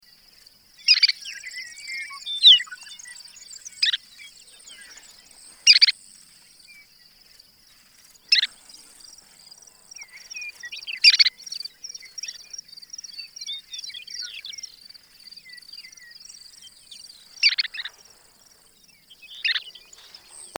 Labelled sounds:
Chestnut-collared Longspur (Calcarius ornatus)
- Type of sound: call, song
- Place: Lemmon Lake Road, Grand River National Grasslands, Perkins Co., South Dakota, United States
- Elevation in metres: 720
- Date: 2012-06-11 07:15
- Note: natural vocalization; calls from a male bird flying by